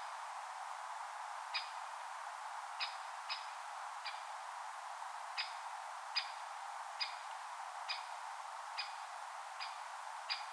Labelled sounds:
Great Spotted Woodpecker (Dendrocopos major)
- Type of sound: call